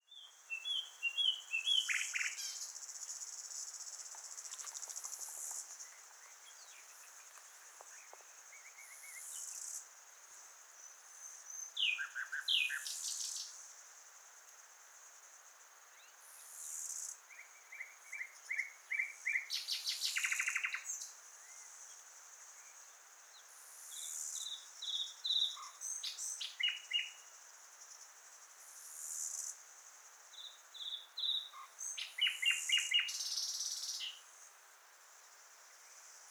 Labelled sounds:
Common Nightingale (Luscinia megarhynchos)
- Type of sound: song
- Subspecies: golzii
- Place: Miron Camp, Dashmandy, Балҷувон, Вилояти Хатлон, Tajikistan
- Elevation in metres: 2400
- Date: 2022-06-14 07:00